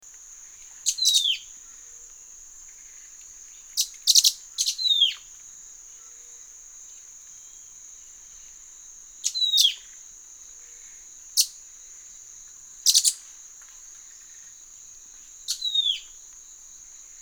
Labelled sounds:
Spot-winged Antbird (Myrmelastes leucostigma)
- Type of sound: call
- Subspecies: subplumbeus
- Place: El Para, east of Archidona, Napo, Ecuador
- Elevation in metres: 250
- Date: 2011-01-14 11:15